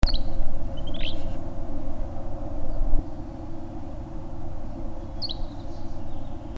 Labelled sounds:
American Dusky Flycatcher (Empidonax oberholseri)
- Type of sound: song
- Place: Hinsdale CR 50, Slumgullion Pass, Hinsdale County, Colorado, United States
- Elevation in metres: 3400
- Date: 2016-06-27 08:09
- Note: The "A" phrase of Dusky Flycatcher song - from an uncooperative bird in a fragment of brushy and wooded habitat amid forest clearing just under 11,000 ft elevation